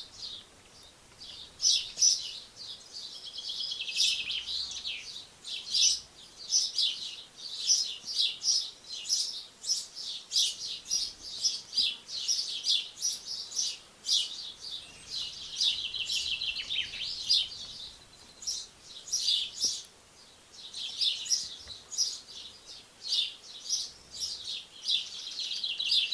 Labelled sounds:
House Sparrow (Passer domesticus)